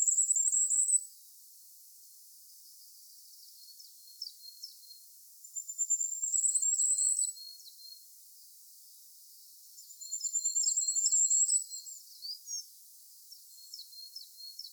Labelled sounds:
Common Firecrest (Regulus ignicapilla)
- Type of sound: song